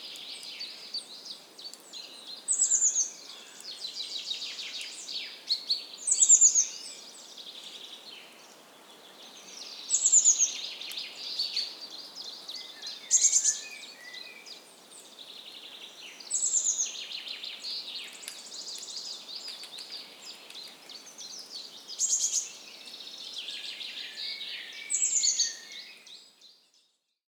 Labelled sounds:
Eurasian Blue Tit (Cyanistes caeruleus)
- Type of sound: call